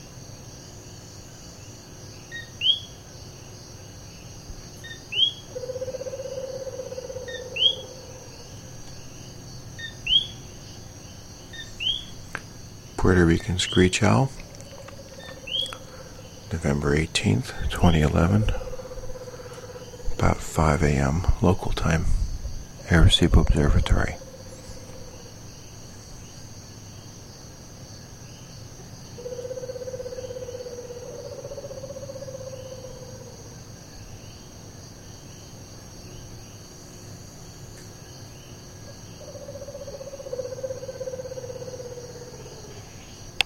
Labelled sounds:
Puerto Rican Owl (Gymnasio nudipes)
- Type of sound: call